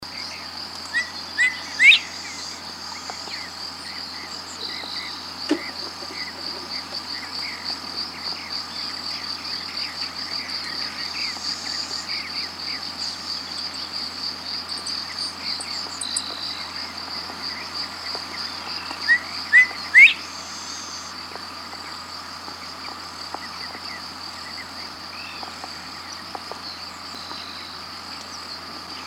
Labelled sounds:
Crested Bobwhite (Colinus cristatus)
- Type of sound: song
- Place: Roraima. RR-319, c. 150 km NE of Boa Vista, Brazil
- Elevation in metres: 550
- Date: 2001-07-12 09:20
- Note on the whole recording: one of a flock of >12 birds - vocalizing in long grass